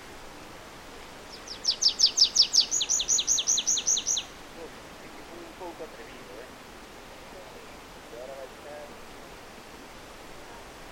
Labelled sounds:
Tree Pipit (Anthus trivialis)
- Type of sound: song